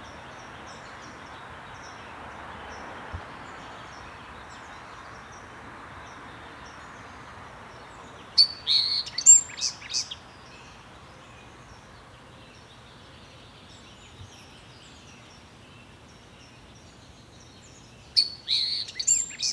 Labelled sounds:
Song Sparrow (Melospiza melodia)
- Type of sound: song